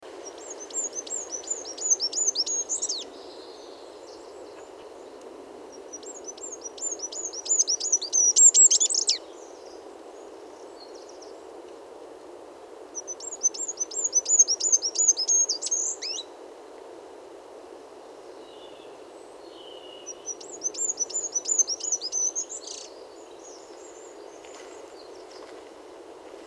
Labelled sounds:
Goldcrest (Regulus regulus)
- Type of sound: song
- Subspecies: regulus
- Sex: male
- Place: Forêt Domaniale des Trois Pignons (near Arbonne-la-Forêt), Seine-et-Marne, Île-de-France, France
- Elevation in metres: 70
- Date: 2016-03-22 12:30
- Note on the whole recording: Classical song